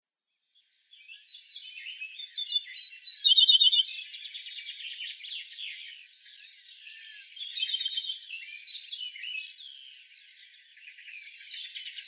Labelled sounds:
Ortolan Bunting (Emberiza hortulana)
- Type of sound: song
- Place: near Gartow, Elbe, Germany
- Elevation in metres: 50
- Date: 2007-06-09